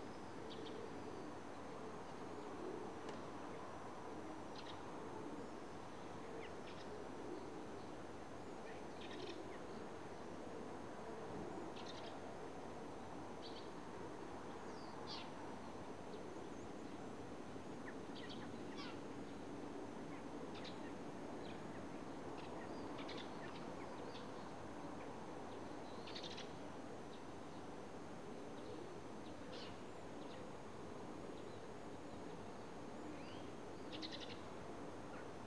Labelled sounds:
Eurasian Tree Sparrow (Passer montanus)